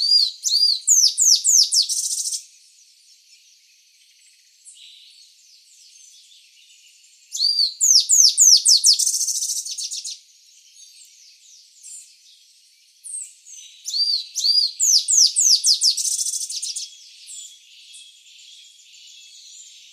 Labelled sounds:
Choco Brushfinch (Atlapetes crassus)
- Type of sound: song